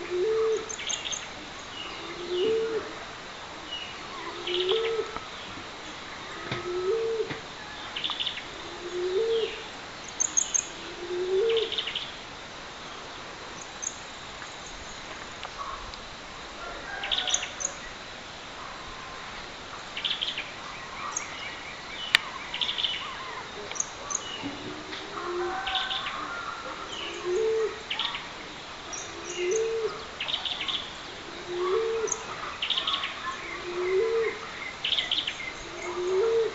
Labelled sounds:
Malagasy Turtle Dove (Nesoenas picturatus)
- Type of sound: song